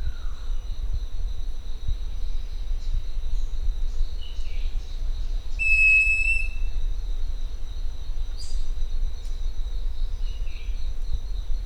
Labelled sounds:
Brown-winged Schiffornis (Schiffornis turdina)
- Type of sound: call